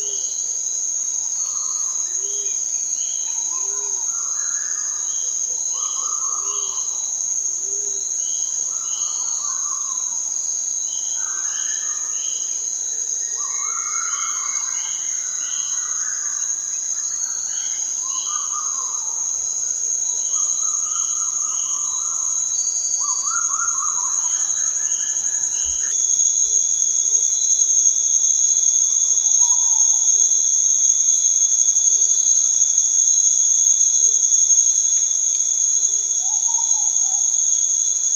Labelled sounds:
Black-billed Koel (Eudynamys melanorhynchus)
- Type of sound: call